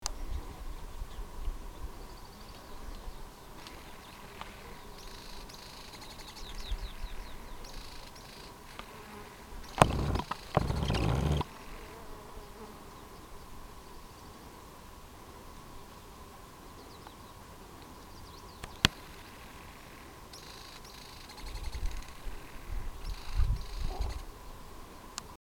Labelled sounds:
Stripe-breasted Starthroat (Heliomaster squamosus)
- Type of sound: song
- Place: Minduri - Minas Gerais, Brazil
- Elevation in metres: 1
- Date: 2010-01-13
- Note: A solitary male singing in a cloudy morning